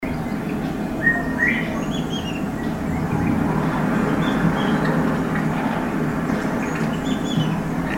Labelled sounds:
Pale-tipped Inezia (Inezia caudata)
- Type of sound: song
- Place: Cabo de la Vela (Guajira), Colombia
- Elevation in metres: 0
- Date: 2005-07-25